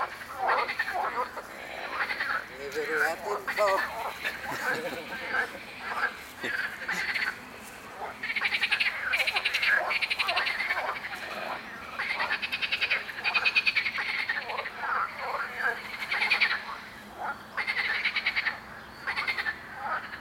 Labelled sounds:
Marsh Frog (Pelophylax ridibundus)